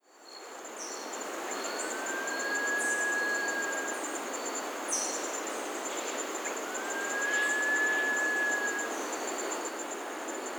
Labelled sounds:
Green-backed Kingfisher (Actenoides monachus)
- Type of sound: call, song
- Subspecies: monachus
- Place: Sulawesi: Tangkoko lowlands, Indonesia
- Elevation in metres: 20
- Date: 2023-07-25 18:05
- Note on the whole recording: Probably four individuals present